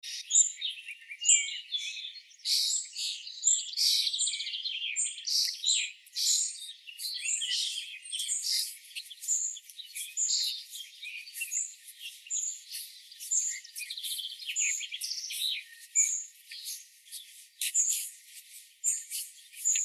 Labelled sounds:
European Robin (Erithacus rubecula)
- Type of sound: call
- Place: Bobingen / Schwettinger -in Bayern, Germany
- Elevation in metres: 516
- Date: 2018-05-13